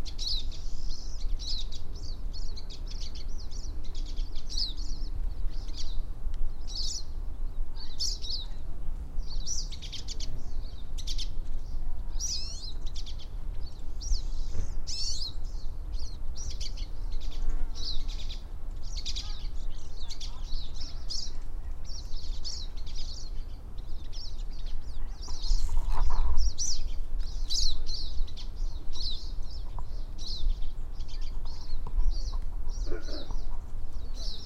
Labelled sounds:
Pine Siskin (Spinus pinus)